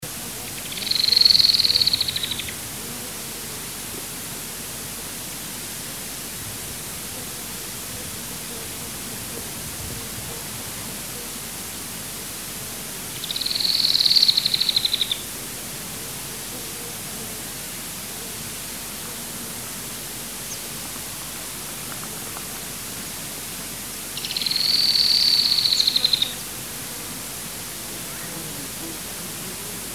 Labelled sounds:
Rusty-vented Canastero (Asthenes dorbignyi)
- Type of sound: daysong
- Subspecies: dorbignyi
- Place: Salta: 4.25 km SE La Poma, Argentina
- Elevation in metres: 3175
- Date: 2018-01-12 12:21
- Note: After playback of Pseudasthenes steinbachi (known to occur here), possibly in response to it, but not agressively and not repeatedly. Slope with Larrea bushes and Trichocereus atacamensis cacti at edge of rocky quebrada. Sang from top of large cactus